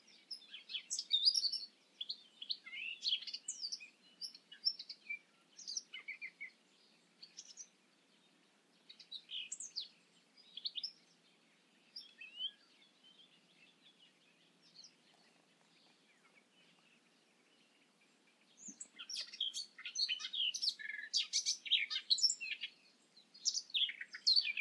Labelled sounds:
Common Whitethroat (Curruca communis)
- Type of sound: song